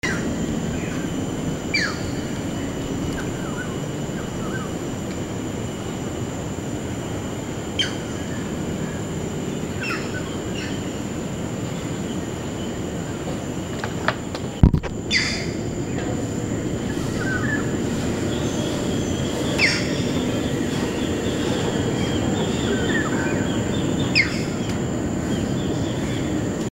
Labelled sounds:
Striated Heron (Butorides striata)
- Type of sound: flight call
- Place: Sungei Buloh Wetland Reseerve, Singapore
- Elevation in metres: 10
- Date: 2016-11-27 08:30